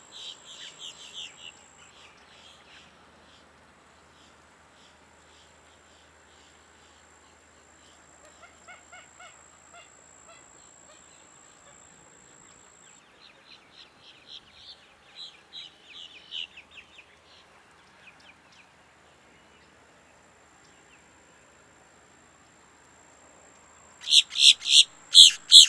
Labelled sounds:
Boat-tailed Grackle (Quiscalus major)
- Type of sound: song